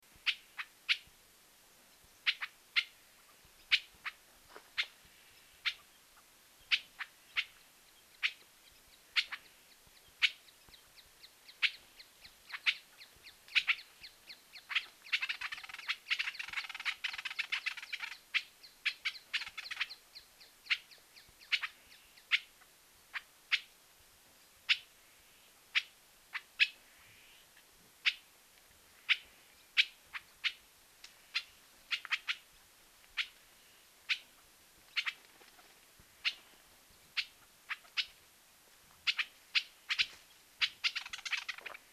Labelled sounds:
Diademed Tanager (Stephanophorus diadematus)
- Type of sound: call
- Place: Parna Caparaó, Alto Caparaó, Minas Gerais, Brazil
- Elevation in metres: 2180
- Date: 2013-07-29 18:00